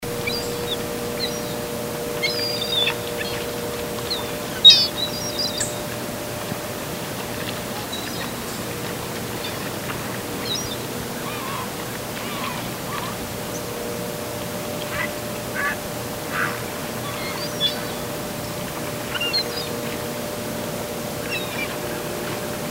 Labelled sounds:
Ring-billed Gull (Larus delawarensis)
- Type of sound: call
- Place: Cove Park, Knoxville, Tenneessee, United States
- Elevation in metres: 100
- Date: 2009-12-18